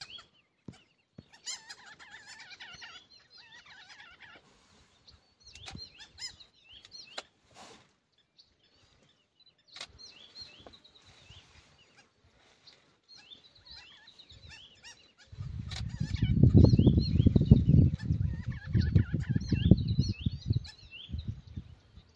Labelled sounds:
Northern White-crowned Shrike (Eurocephalus ruppelli)
- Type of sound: call
- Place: Seronera, Serengeti, Mara Region, Tanzania
- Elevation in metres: 1500
- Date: 2022-12-07 8:10